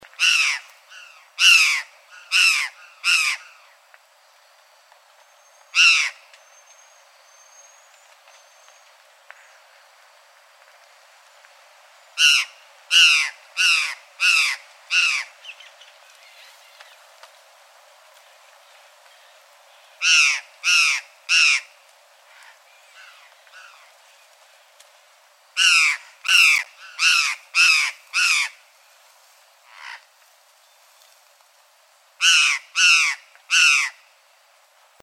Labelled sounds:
Curl-crested Jay (Cyanocorax cristatellus)
- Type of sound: call
- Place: Inhotim, Brumadinho, Minas Gerais State, Brazil
- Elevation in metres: 800
- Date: 2010-07-17 10:30